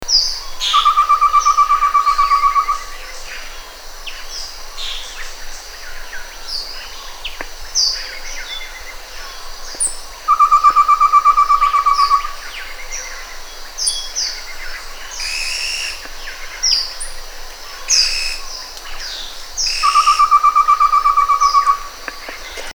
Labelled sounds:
Amazonian Pygmy Owl (Glaucidium hardyi)
- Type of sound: canto
- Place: FLONA de Carajás, Parauapebas-PA, Pará, Brazil
- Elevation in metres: 400
- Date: 2014-07-17 17:30